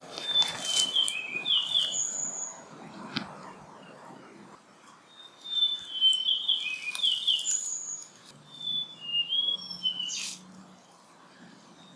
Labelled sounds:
Brown Scrub Robin (Cercotrichas signata)
- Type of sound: song
- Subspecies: signata
- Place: Umkomaas, KwaZulu-Natal, South Africa
- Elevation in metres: 70
- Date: 2014-07-26 10:20